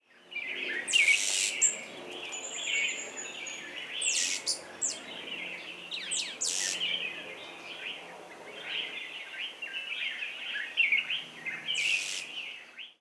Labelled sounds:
Mauritius Fody (Foudia rubra)
- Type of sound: call
- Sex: female, male
- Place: Alexandra Falls, Black River Gorges National Park, Savanne District, Mauritius
- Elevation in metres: 650
- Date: 2017-10-03 09:40